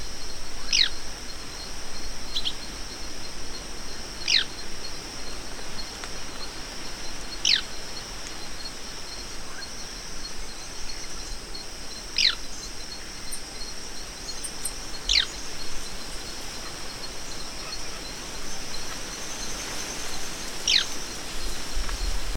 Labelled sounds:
White-bearded Manakin (Manacus manacus)
- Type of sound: call